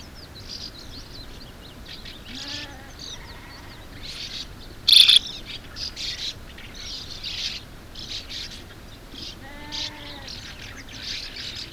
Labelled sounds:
Sand Martin (Riparia riparia)